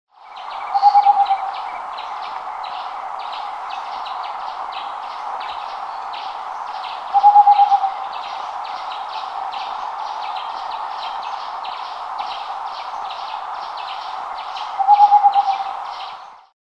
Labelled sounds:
White-throated Screech Owl (Megascops albogularis)
- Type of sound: song
- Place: Guaramacal NP, Trujillo 1600 -, Venezuela
- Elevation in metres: 3000
- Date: 1997-12-29 06:00